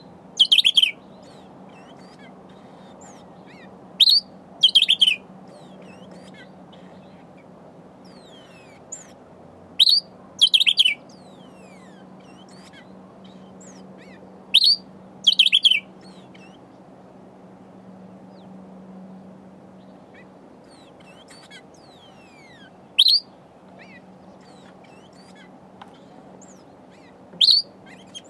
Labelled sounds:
Sombre Greenbul (Andropadus importunus)
- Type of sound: song